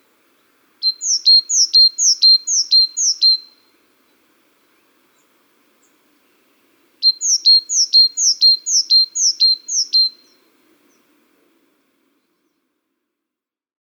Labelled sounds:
Great Tit (Parus major)
- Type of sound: song